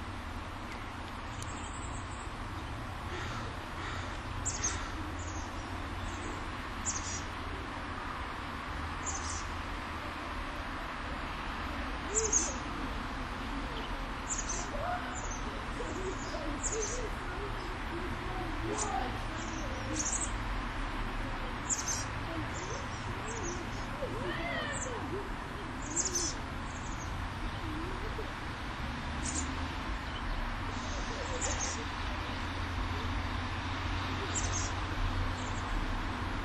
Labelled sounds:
Chestnut-backed Chickadee (Poecile rufescens)
- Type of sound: call